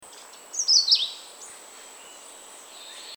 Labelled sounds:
Lesser Greenlet (Pachysylvia decurtata)
- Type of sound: song
- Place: Reserva de la Biosfera Selva el Ocote, Chiapas, Mexico
- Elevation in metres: 950
- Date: 2015-03-22 11:54